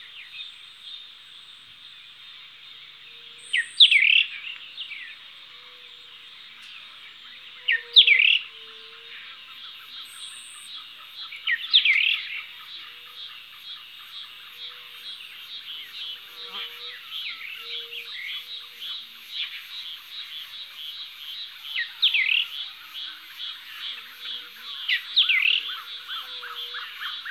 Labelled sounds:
Tropical Mockingbird (Mimus gilvus)
- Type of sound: song
- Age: adult
- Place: Santa Ana (near Machuruca), Carirubana, Falcón, Venezuela
- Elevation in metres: 360
- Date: 2023-09-23 07:00